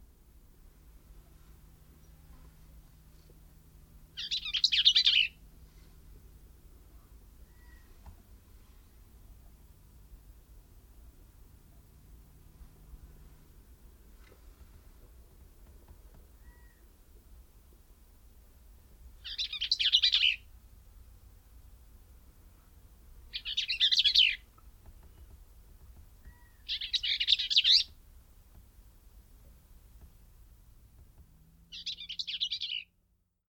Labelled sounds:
Bell's Vireo (Vireo bellii)
- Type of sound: song
- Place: Cave Creek Ranch, Portal, Cochise County, Arizona, United States
- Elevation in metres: 1500
- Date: 2018-05-05 07:00